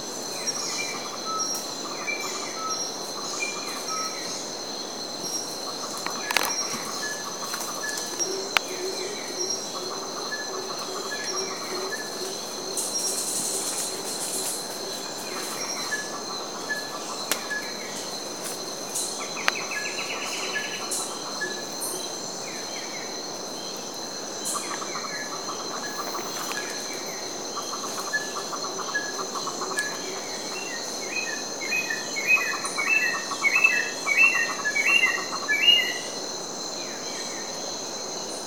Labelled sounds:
Song Wren (Cyphorhinus phaeocephalus)
- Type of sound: song